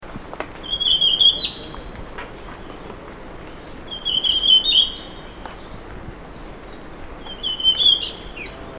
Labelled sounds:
Glossy-black Thrush (Turdus serranus)
- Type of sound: song
- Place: Napo, Ecuador
- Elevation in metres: 1500
- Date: 2014-07-11 07:30